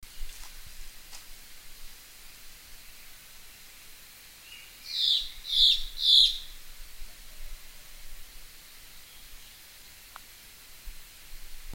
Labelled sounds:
Black-billed Scythebill (Campylorhamphus falcularius)
- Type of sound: song
- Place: Morro da Turquia, Pomerode, Santa Catarina, Brazil
- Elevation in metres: 400
- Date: 2010-01-02 7:30
- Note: short record